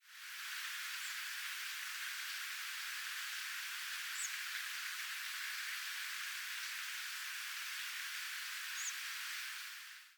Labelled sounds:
Hawfinch (Coccothraustes coccothraustes)
- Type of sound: nocturnal flight call
- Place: Genova, Città Metropolitana di Genova, Liguria, Italy
- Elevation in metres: 10
- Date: 2021-10-15 04:06